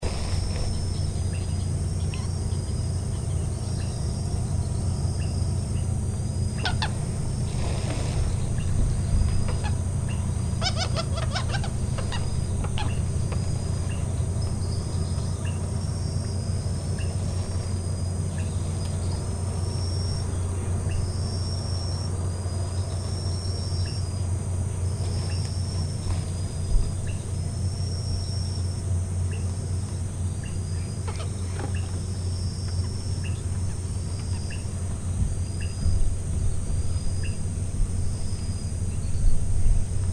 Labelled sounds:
Wattled Jacana (Jacana jacana)
- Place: Arauca, Laguna Rodriguera, Colombia
- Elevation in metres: 100
- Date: 2012-06-05 09:41